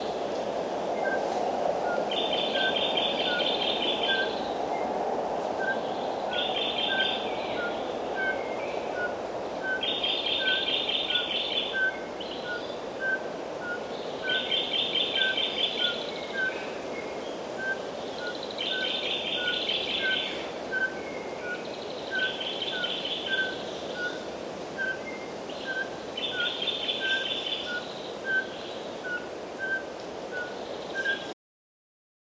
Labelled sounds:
Red-capped Robin-Chat (Cossypha natalensis)
- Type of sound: call
- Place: Mariepskop, South Africa
- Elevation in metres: 900
- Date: 2020-09-24 08:30
- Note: Heavy wind affects the recording